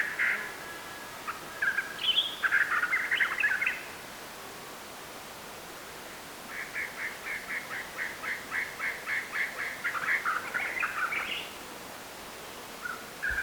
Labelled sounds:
Little Greenbul (Eurillas virens)